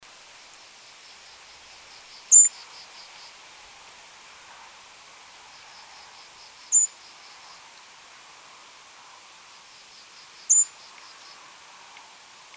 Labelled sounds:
Yellow Bishop (Euplectes capensis)
- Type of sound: call
- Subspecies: capensis
- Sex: male
- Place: Kwaa ttu camp, Swartland Local Municipality, West Coast DC, Western Cape, South Africa
- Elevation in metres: 80
- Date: 2019-10-20 17:56